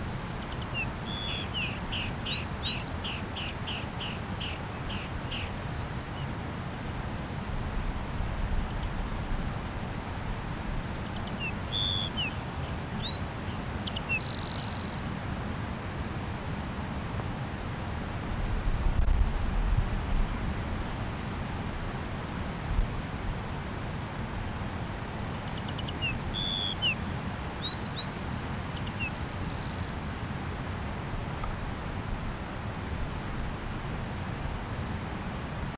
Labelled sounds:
Grass Wren (Cistothorus platensis)
- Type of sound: song